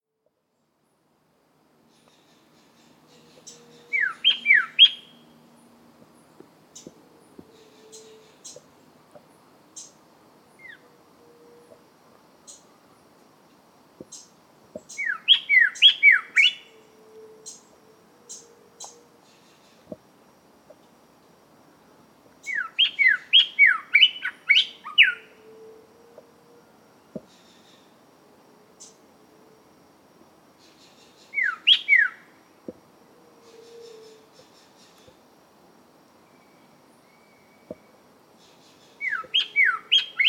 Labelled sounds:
Blue Mockingbird (Melanotis caerulescens)
- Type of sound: song
- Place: Santuario Bosque de Niebla, Mexico
- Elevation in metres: 1400
- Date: 2016-03-29 10:30
- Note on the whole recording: Urderstory of second growth cloud forest. HAYA052777Melanotis_caerulescens2